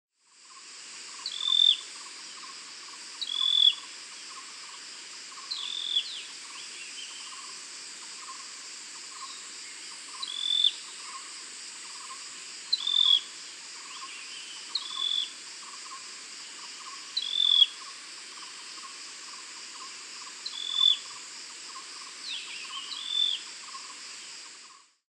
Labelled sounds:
Dark-necked Tailorbird (Orthotomus atrogularis)
- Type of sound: song
- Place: Base of new road to Fraser's Hill. The Gap, Pahang, Malaysia
- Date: 2014-05-28 09:15